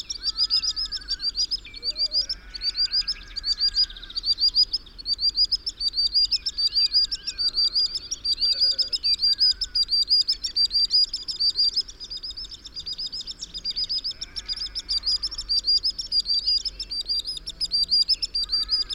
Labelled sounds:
Common Sandpiper (Actitis hypoleucos)